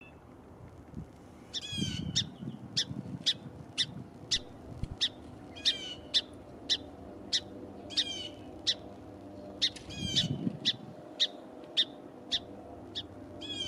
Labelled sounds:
Song Sparrow (Melospiza melodia)
- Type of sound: call
- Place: Kingfisher Point Natural Area (near Fort Collins), Larimer County, Colorado, United States
- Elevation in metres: 1500
- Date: 2019-04-08 11:00
- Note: in large expase of willows between small wetland and a field